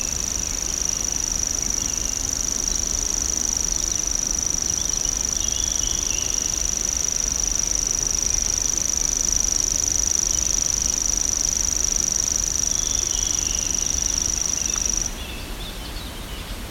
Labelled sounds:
Common Grasshopper Warbler (Locustella naevia)
- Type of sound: song